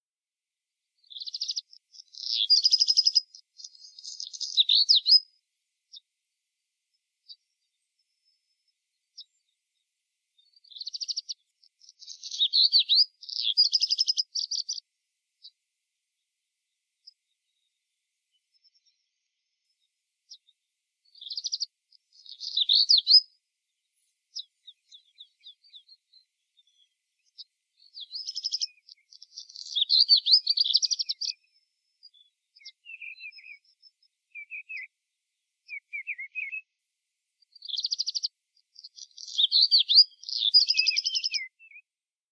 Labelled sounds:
Black Redstart (Phoenicurus ochruros)
- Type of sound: song
- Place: Albé, Bas-Rhin, Alsace, France
- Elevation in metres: 400
- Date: 2015-04-10 07:28